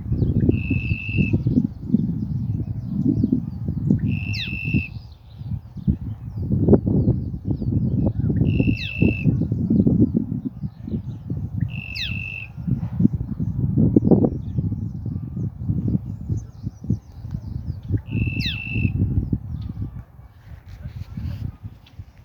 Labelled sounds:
Brubru (Nilaus afer)